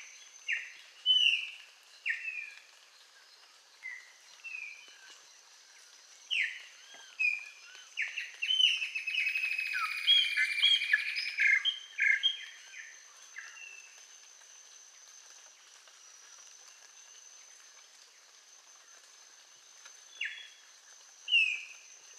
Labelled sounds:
Straight-billed Woodcreeper (Dendroplex picus)